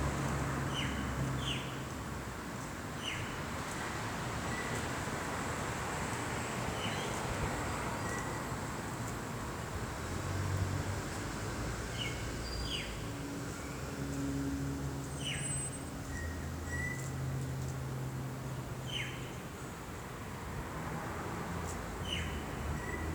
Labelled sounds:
Common Myna (Acridotheres tristis)
- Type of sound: song